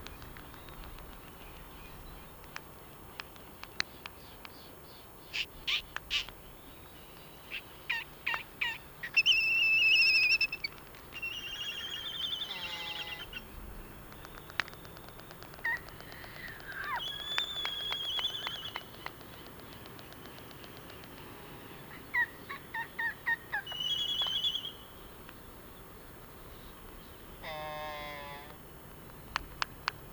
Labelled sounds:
Laysan Albatross (Phoebastria immutabilis)